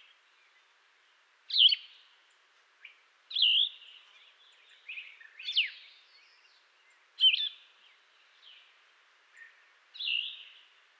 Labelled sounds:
Plumbeous Vireo (Vireo plumbeus)
- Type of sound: song